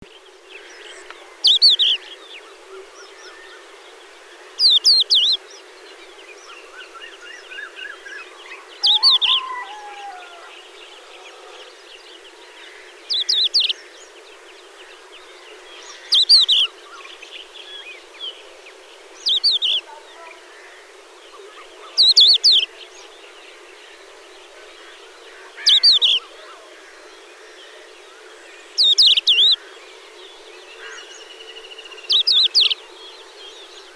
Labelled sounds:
Malabar Lark (Galerida malabarica)
- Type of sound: call
- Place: Maina (near Curtorim), South Goa, Goa, India
- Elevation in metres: 70
- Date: 2009-05-15 07:32